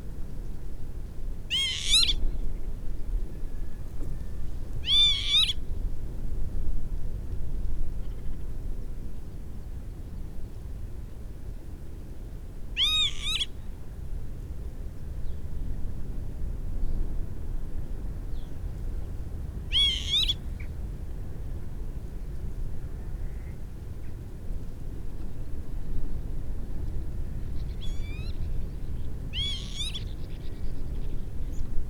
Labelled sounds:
Northern Lapwing (Vanellus vanellus)
- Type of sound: call